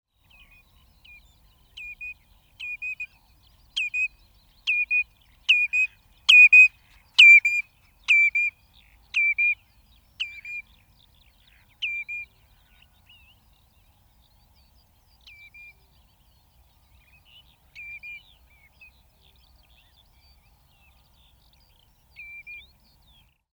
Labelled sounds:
Common Redshank (Tringa totanus)
- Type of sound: call, flight call
- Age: adult
- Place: Masovian Voivodeship, Poland
- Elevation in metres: 110
- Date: 2020-04-23 08:00